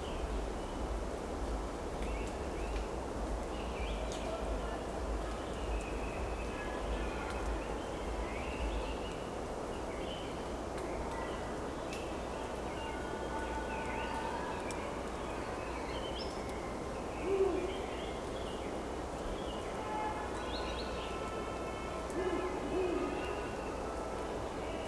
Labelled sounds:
Ural Owl (Strix uralensis)